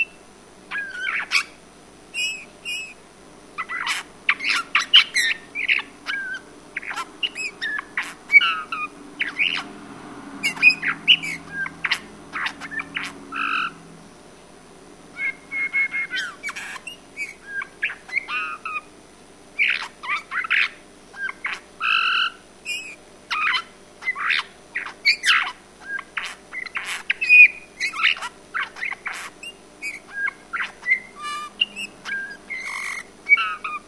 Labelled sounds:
Eurasian Bullfinch (Pyrrhula pyrrhula)